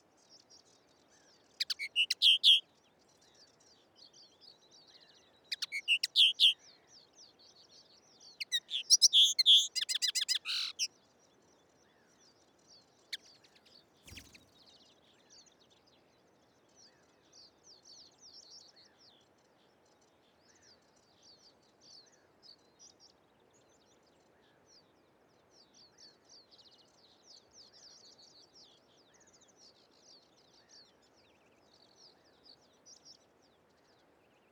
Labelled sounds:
Common Linnet (Linaria cannabina)
- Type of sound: song